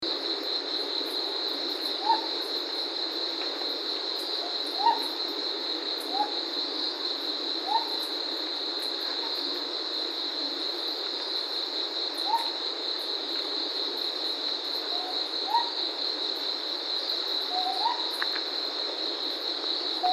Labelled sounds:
Ryukyu Scops Owl (Otus elegans)
- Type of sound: song
- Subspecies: elegans
- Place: Yuwandake area, Amami Island, Japan
- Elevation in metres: 550
- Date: 2013-06-15 20:04
- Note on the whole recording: Two birds, presumed to be a pair, and same birds as on XC156000, XC156001